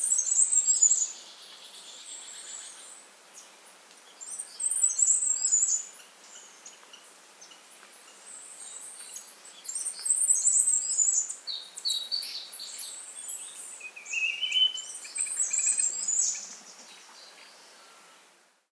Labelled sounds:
Mountain Wren (Troglodytes solstitialis)
- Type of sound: call